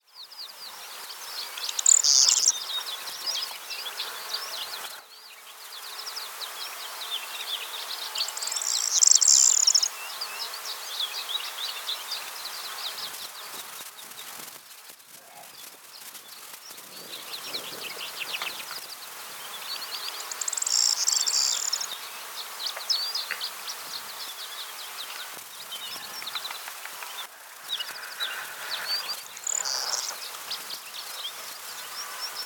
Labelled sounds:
Corn Bunting (Emberiza calandra)
- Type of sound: song
- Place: Teno (near Buenavista del Norte), Santa Cruz de Tenerife, Canarias, Spain
- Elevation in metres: 750
- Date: 2017-04-11 12:58